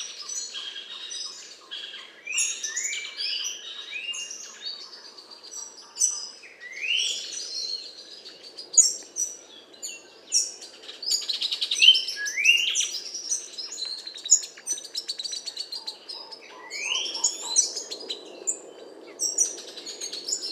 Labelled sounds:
Cinnamon-bellied Saltator (Saltator grandis)
- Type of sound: duet